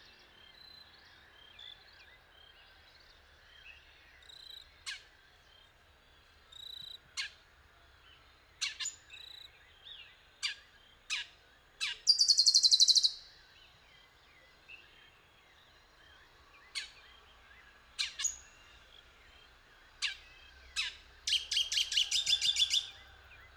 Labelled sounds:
White-throated Towhee (Melozone albicollis)
- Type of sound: dawn song